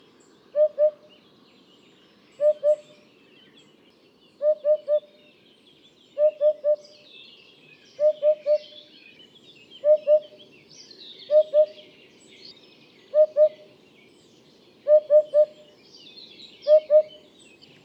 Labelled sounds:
Eurasian Hoopoe (Upupa epops)
- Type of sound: song
- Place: Marigny-le-Cahouët, Côte-d'Or, Bourgogne-Franche-Comté, France
- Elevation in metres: 440
- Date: 2020-04-29 10:00